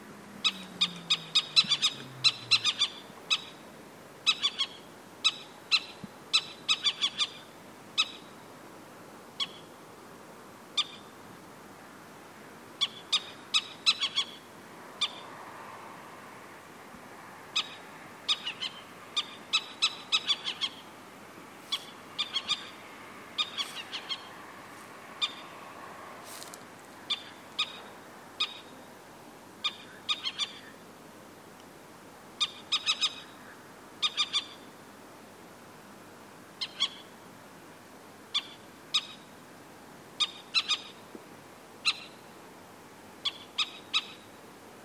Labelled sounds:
Little Owl (Athene noctua)
- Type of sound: song
- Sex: male
- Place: Kraaijenbergse Plassen - De Geest, Netherlands
- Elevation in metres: 10
- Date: 2013-06-20 23:26
- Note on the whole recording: Little Owl perched at the roof of a barn. Singing continuously